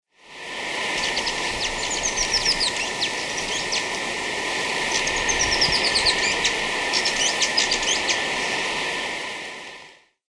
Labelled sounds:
Blue-mantled Thornbill (Chalcostigma stanleyi)
- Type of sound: call
- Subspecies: stanleyi
- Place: Azuay: Cajas NP (high), Ecuador
- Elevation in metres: 3800